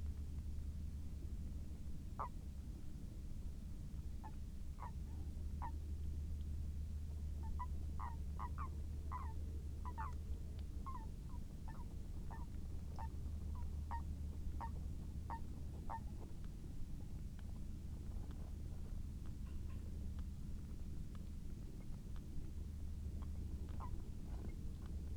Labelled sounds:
Common Toad (Bufo bufo)
- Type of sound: advertisement call